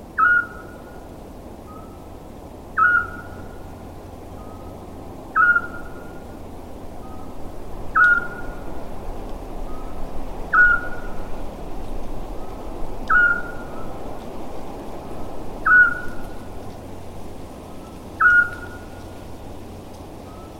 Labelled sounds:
Eurasian Scops Owl (Otus scops)
- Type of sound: song